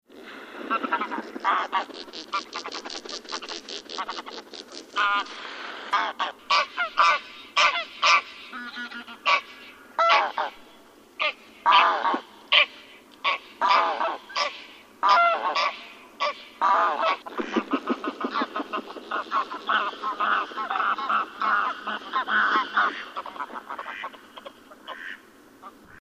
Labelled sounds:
Greylag Goose (Anser anser)
- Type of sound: call
- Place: Ryholm, Västergötland, Sweden
- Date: 2008-03-18